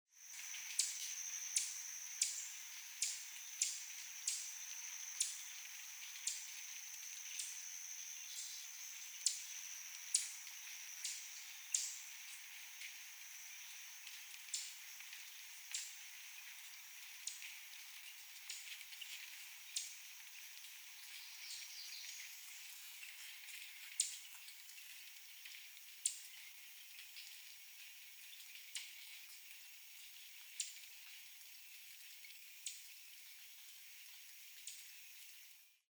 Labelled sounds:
Ovenbird (Seiurus aurocapilla)
- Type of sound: call
- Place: Oak Hammock Trail, Merritt Island NWR, Brevard County, Florida, United States
- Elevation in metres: 0
- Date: 2013-09-03 08:13